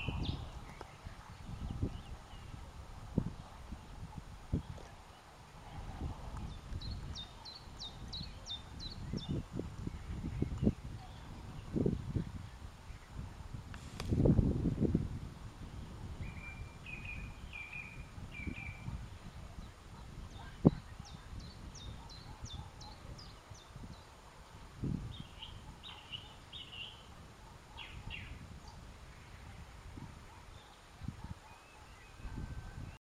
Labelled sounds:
Song Thrush (Turdus philomelos)
- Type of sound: song